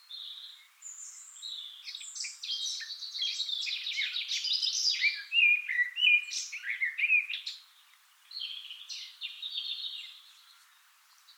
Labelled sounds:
Eurasian Blackcap (Sylvia atricapilla)